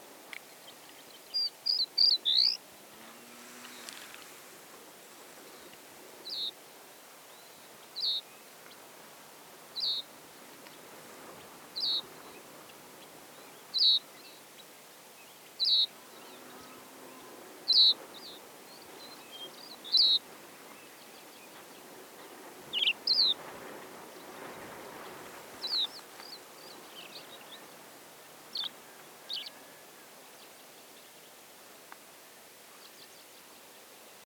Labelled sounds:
Red-capped Lark (Calandrella cinerea)
- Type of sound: song